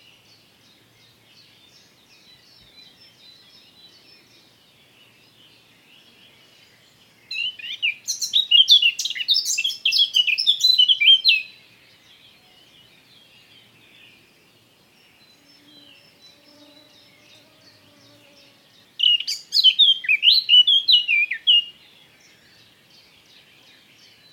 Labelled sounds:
Eurasian Blackcap (Sylvia atricapilla)
- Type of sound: song